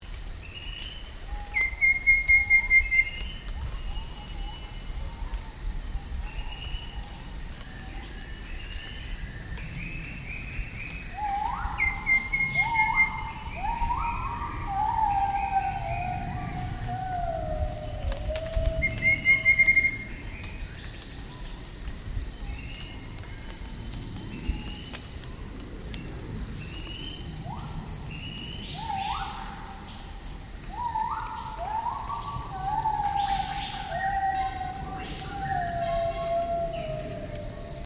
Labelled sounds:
Rufous-fronted Babbler (Cyanoderma rufifrons)
- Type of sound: call, song
- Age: adult
- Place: Johor, Panti Forest Reserve, Bunker Trail, Malaysia
- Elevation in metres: 30
- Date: 2019-12-23 09:00